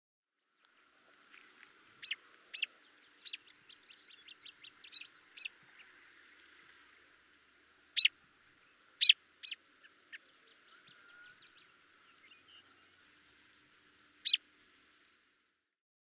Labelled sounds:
American Robin (Turdus migratorius)
- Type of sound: call
- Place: Nome, Nome, Alaska, United States
- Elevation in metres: 10
- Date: 2016-05-30 22:30